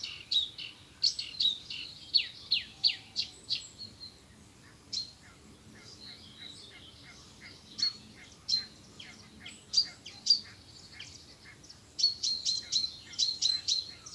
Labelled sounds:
Marsh Warbler (Acrocephalus palustris)
- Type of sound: dawn song